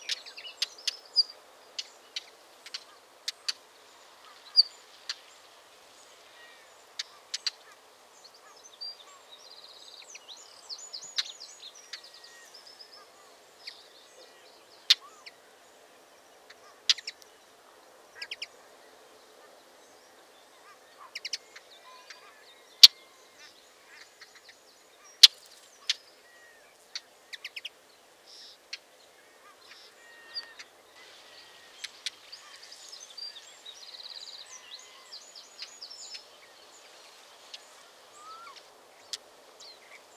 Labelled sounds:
Northern Wheatear (Oenanthe oenanthe)